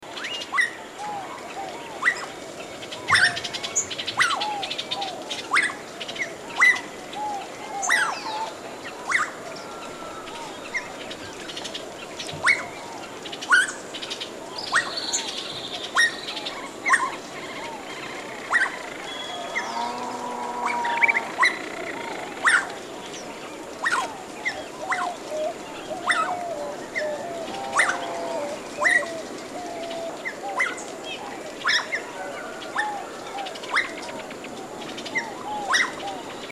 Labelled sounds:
White-throated Magpie-Jay (Calocitta formosa)
- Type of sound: call
- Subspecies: azurea
- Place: nr Puerto Arista, Chiapas, Mexico
- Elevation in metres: 10
- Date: 2015-03-23 07:40